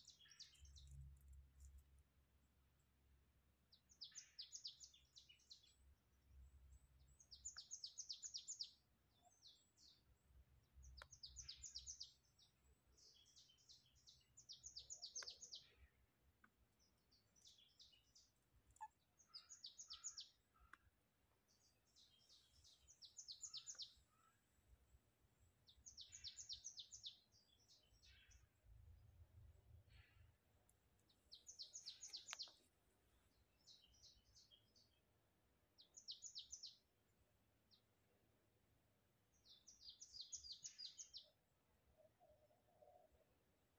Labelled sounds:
Marsh Tit (Poecile palustris)
- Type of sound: duet